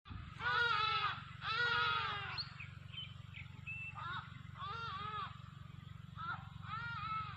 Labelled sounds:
Hadada Ibis (Bostrychia hagedash)
- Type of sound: flight call
- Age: adult
- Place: Mandegee farm, oloitoktok, Kenya
- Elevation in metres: 1500
- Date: 2020-10-08 18:02
- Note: several birds flying above